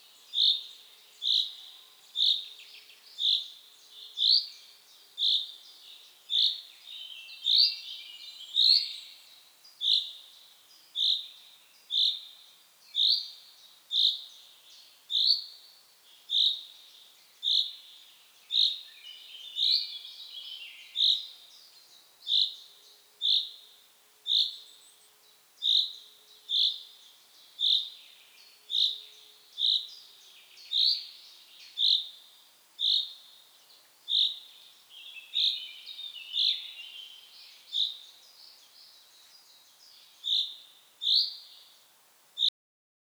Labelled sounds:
Common Chaffinch (Fringilla coelebs)
- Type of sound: call